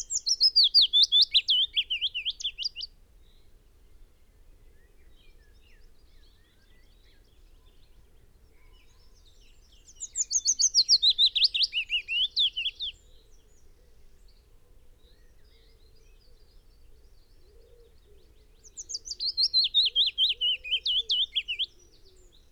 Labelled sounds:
Willow Warbler (Phylloscopus trochilus)
- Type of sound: song